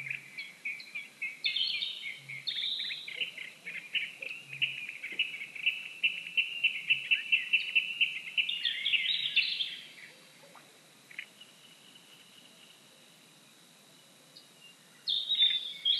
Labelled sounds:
Water Rail (Rallus aquaticus)
- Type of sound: song